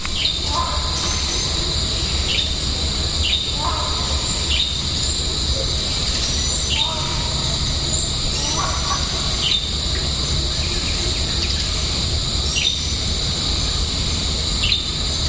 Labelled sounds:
Ashy Tailorbird (Orthotomus ruficeps)
- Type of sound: call
- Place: Rainforest Discovery Center, Sepilok, Sabah, Borneo, Malaysia
- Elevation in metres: 20
- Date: 2012-11-17 17:05